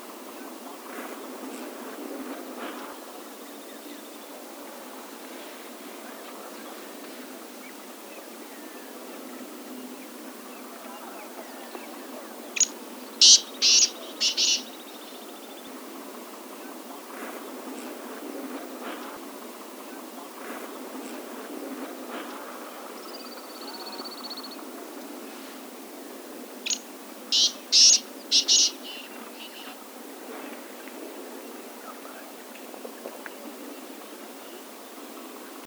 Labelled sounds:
Black Francolin (Francolinus francolinus)
- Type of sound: song